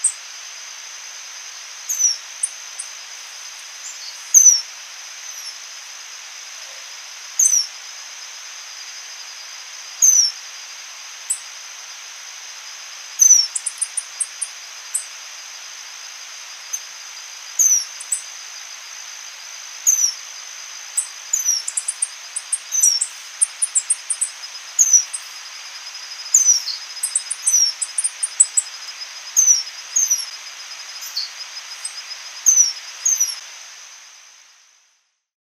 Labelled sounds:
Scrub Tanager (Stilpnia vitriolina)